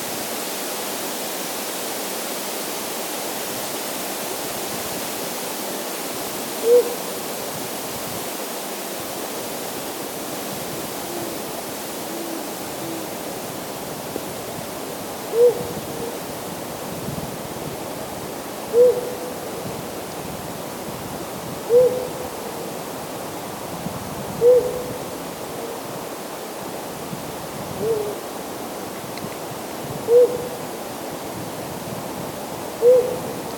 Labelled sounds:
Flammulated Owl (Psiloscops flammeolus)
- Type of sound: call